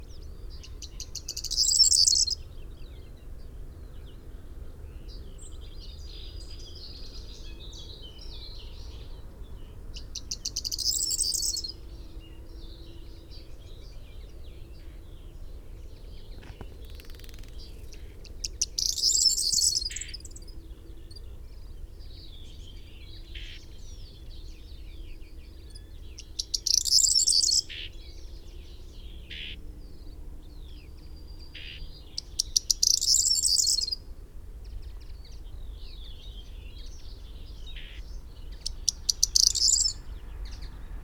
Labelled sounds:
Corn Bunting (Emberiza calandra)
- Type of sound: song
- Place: Ryedale District (near Helperthorpe), North Yorkshire, England, United Kingdom
- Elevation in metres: 90
- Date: 2018-05-15 07:13